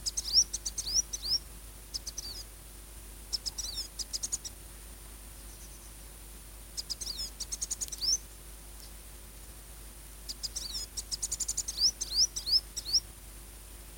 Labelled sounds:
Purple-rumped Sunbird (Leptocoma zeylonica)